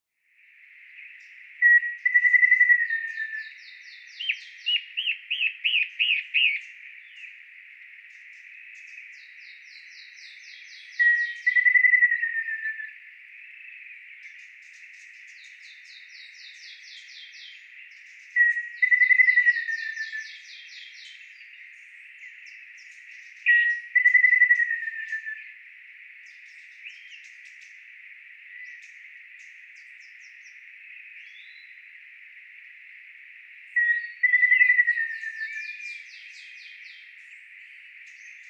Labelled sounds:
Black-faced Antthrush (Formicarius analis)
- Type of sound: song
- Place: Villa Rica Coffee plantations, Pasco, Peru
- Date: 2008-08-02 08:30
- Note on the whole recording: ID certainty 100%. (Archiv. tape 535 side A track 164 seq. A)